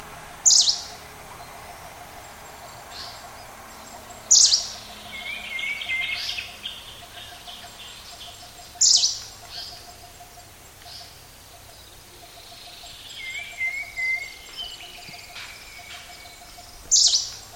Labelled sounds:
Green Warbler (Phylloscopus nitidus)
- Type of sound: call
- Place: Sigiriya forest, Sri Lanka
- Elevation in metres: 200
- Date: 2014-12-10 16:00